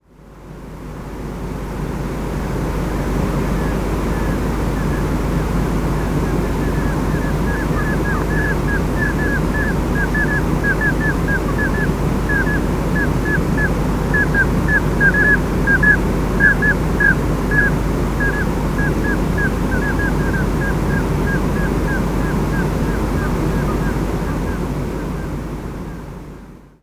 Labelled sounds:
Common Scoter (Melanitta nigra)
- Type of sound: nocturnal flight call
- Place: Nävekvarn, Nyköping Municipality, Södermanlands län, Sweden
- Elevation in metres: 40
- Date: 2021-04-21 01:27